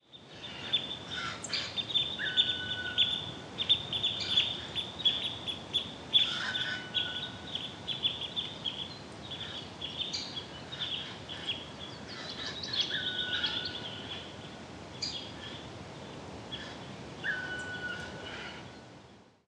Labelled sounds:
Parrot Crossbill (Loxia pytyopsittacus)
- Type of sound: flight call
- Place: Hössjö, Umeå, Västerbottens län, Sweden
- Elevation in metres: 80
- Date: 2022-07-05 10:00